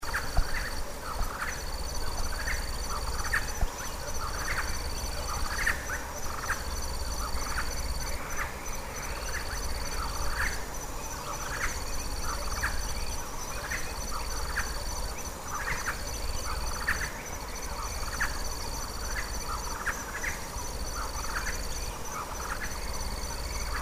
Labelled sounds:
Collared Babbler (Gampsorhynchus torquatus)
- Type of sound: call
- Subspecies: saturatior
- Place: Fraser's Hill, Pahang, Malaysia
- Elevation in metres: 1100
- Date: 2011-09-10 07:50
- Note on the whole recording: small group in bamboo